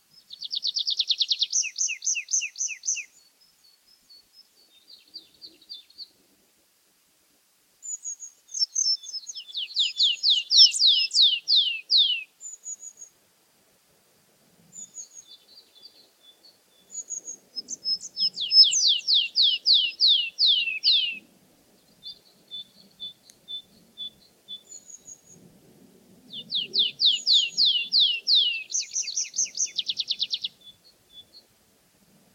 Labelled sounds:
Semicollared Flycatcher (Ficedula semitorquata)
- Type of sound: song